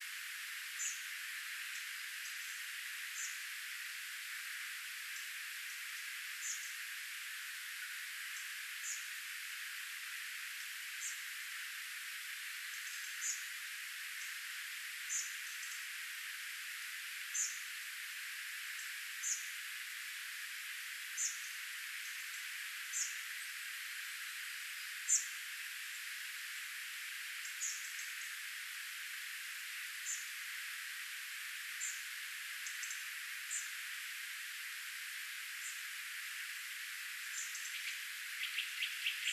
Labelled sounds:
Hawfinch (Coccothraustes coccothraustes)
- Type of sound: call
- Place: Siebentischwald, Augsburg, Bavarian Swabia, Bavaria, Germany
- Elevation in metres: 500
- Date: 2014-07-24 07:30